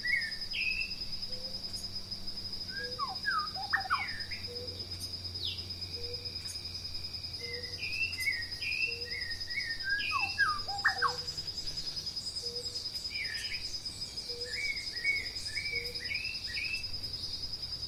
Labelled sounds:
Black-bellied Wren (Pheugopedius fasciatoventris)